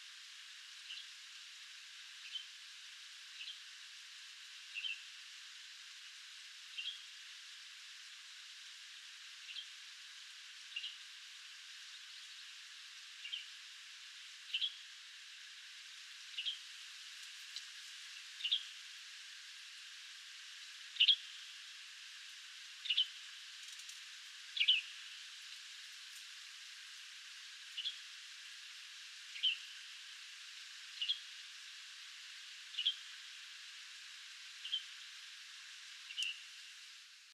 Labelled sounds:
Western Tanager (Piranga ludoviciana)
- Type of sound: song